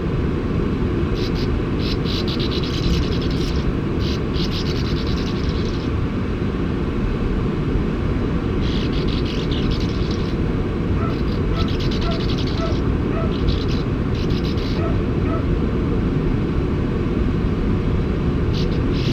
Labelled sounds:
Sand Martin (Riparia riparia)